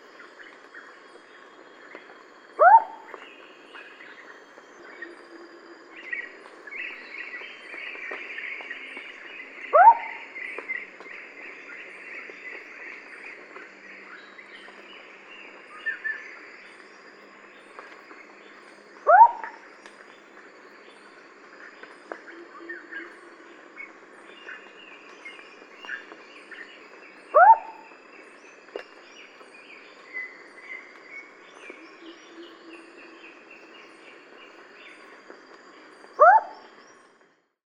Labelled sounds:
Sunda Scops Owl (Otus lempiji)
- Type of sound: song